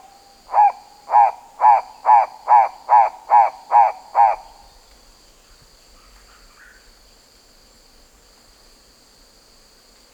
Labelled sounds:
Fischer's Turaco (Tauraco fischeri)
- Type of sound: song